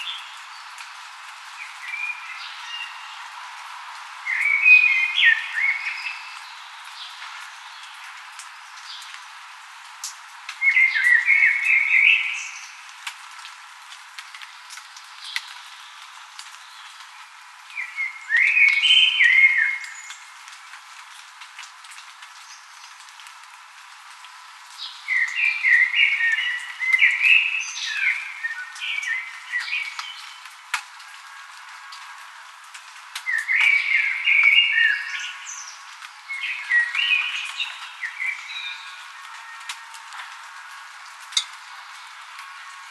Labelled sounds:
Common Blackbird (Turdus merula)
- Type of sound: song